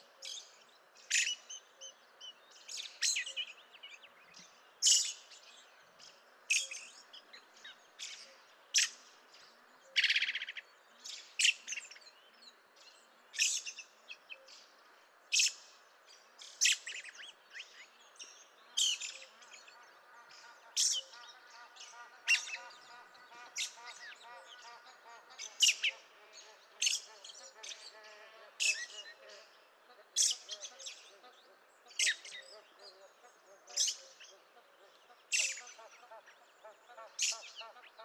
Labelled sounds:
Red-throated Thrush (Turdus ruficollis)
- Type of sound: song
- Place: Ider Gol, Mongolia
- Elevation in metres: 2230
- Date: 2013-05-25 04:48